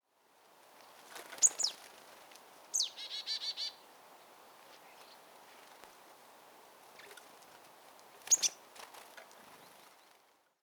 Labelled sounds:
Marsh Tit (Poecile palustris)
- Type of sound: call
- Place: Järveküla, Viljandi Parish, Viljandi maakond, Estonia
- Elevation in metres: 50
- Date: 2024-01-20 10:30
- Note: "Pitche-dadada" type calls